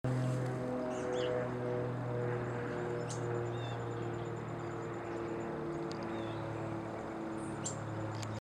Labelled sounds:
Connecticut Warbler (Oporornis agilis)
- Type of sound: call
- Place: Westborough, Worcester, Massachusetts, United States
- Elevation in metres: 91
- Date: 2013-10-02 08:00
- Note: Two call notes from a first winter CONW flushed from the edge of an acorn squash field. Recording with video feature of SLR